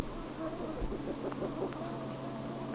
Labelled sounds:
Roseate Spoonbill (Platalea ajaja)
- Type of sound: alarm call
- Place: Candiota, Rio Grande do Sul, Brazil
- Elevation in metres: 220
- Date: 2015-04-11 09:30